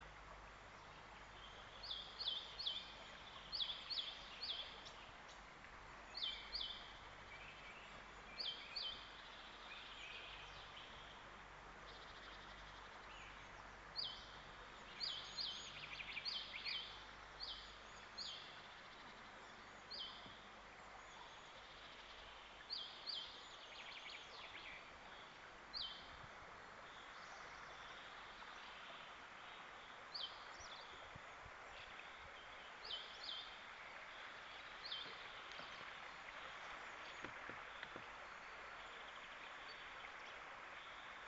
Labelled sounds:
Great Tit (Parus major)
- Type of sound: call
- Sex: male
- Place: Gornomariyskiy rayon, Mari El Republic, Russian Federation
- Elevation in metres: 80
- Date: 2013-04-28 09:30
- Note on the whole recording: Typical distinctive calls birds of taiga populations (immitation of Ph.collybita abietinus calls)